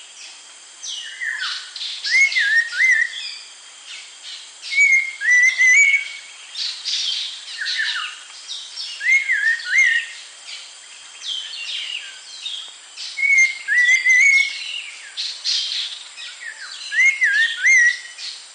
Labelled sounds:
Abbott's Babbler (Malacocincla abbotti)
- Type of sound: song